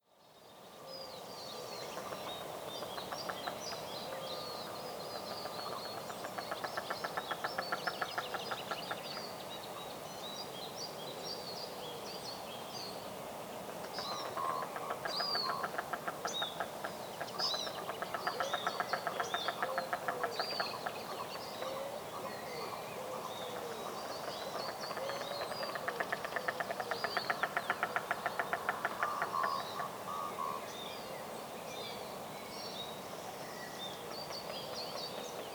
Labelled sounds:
Common Merganser (Mergus merganser)
- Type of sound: call, song
- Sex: female, male
- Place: Porvarinlahti, Helsinki, Uusimaa, Finland
- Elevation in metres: 0
- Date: 2020-05-17 07:00
- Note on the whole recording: Sounds from a female and a male during display